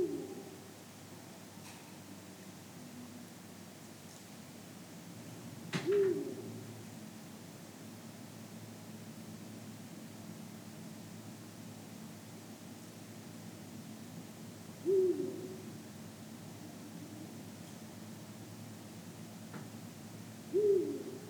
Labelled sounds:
Eurasian Eagle-Owl (Bubo bubo)
- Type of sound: song